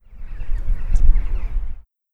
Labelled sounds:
Paddyfield Pipit (Anthus rufulus)
- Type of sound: flight call
- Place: Great Britain (near Sennen), Cornwall, England, United Kingdom
- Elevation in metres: 100
- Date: 2019-10-24 10:00